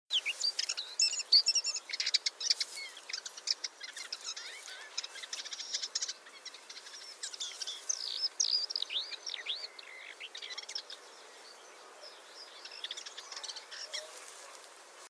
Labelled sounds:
Subalpine Warbler (Sylvia cantillans)
- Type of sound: song, subsong
- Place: Hilversum, Hilversum, North Holland, Netherlands
- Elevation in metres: 0
- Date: 2010-04-23 12:00